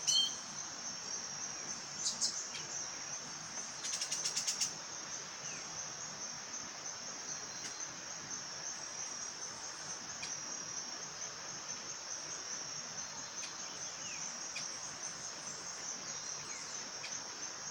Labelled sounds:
Red-crowned Ant Tanager (Habia rubica)
- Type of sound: call